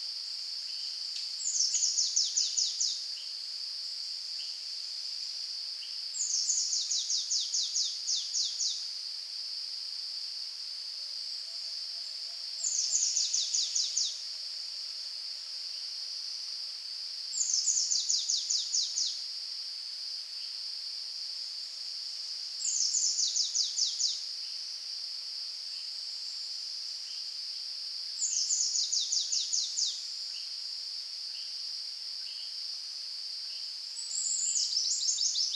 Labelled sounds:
Handsome Sunbird (Aethopyga bella)
- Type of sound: song